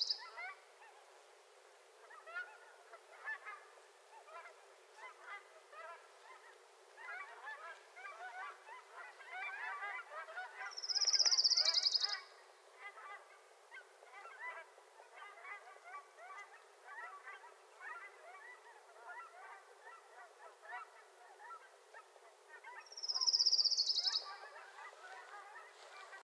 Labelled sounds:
Orange-crowned Warbler (Leiothlypis celata)
- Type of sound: song